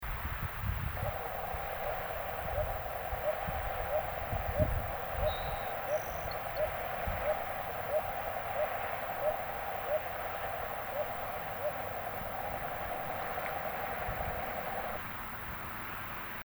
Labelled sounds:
Plain-breasted Ground Dove (Columbina minuta)
- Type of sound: song
- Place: Ponta da Massambaba, Arraial do Cabo, Rio de Janeiro, Brazil
- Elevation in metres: 10
- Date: 2019-02-16 10:37